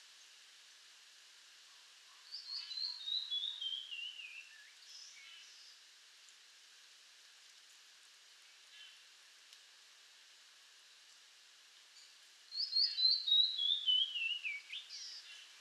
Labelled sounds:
Canyon Wren (Catherpes mexicanus)
- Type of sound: song